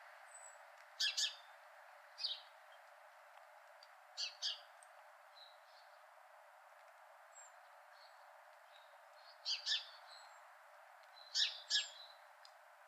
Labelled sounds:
Eurasian Tree Sparrow (Passer montanus)